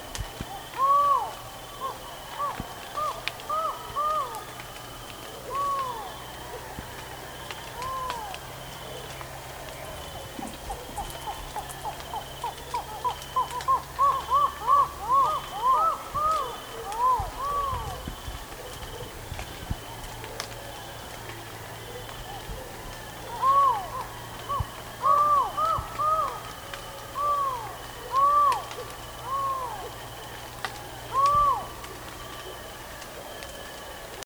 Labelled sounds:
Collared Forest Falcon (Micrastur semitorquatus)
- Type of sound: call